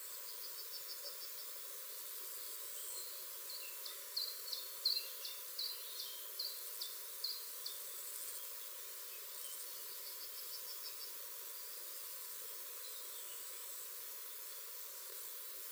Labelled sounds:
Common Chiffchaff (Phylloscopus collybita)
- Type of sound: song
- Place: Bobingen / Schwettinger -in Bayern, Germany
- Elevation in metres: 516
- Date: 2018-07-18